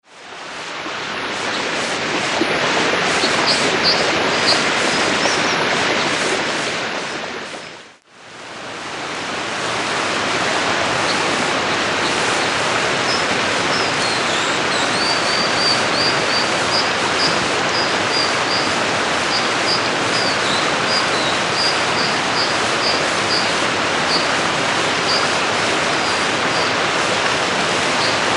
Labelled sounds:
White-capped Dipper (Cinclus leucocephalus)
- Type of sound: begging call, flight call
- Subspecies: leuconotus
- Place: Pichincha: Río Guaycuyacu, Ecuador
- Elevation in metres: 600
- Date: 2002-07-24 14:45